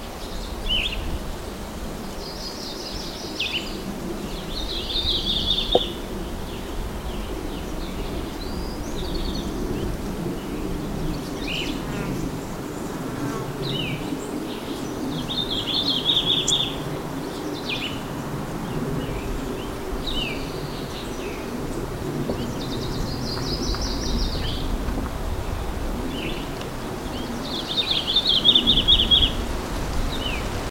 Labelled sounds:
Painted Whitestart (Myioborus pictus)
- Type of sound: song